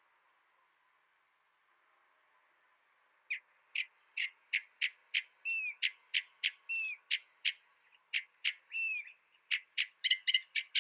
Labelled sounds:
Eurasian Reed Warbler (Acrocephalus scirpaceus)
- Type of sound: song